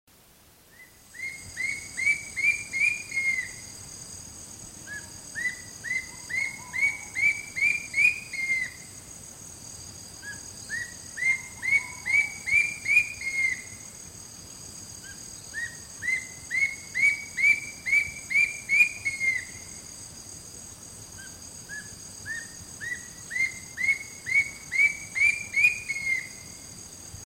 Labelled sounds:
Citron-bellied Attila (Attila citriniventris)
- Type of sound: song
- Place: San Carlos del Rio Negro, Amazonas, Venezuela
- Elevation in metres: 119
- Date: 1985-04-22